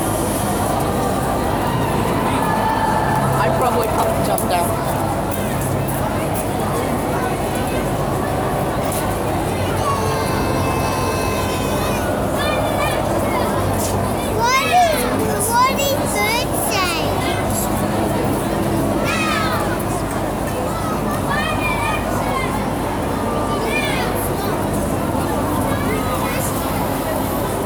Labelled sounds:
Silver Gull (Chroicocephalus novaehollandiae)
- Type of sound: call